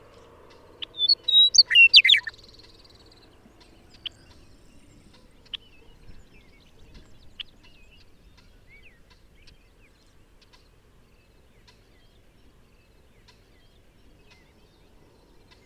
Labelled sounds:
Western Meadowlark (Sturnella neglecta)
- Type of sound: song
- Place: Buena Vista Grasslands, Portage County, WI, United States
- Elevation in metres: 323
- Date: 2010-06-06 06:30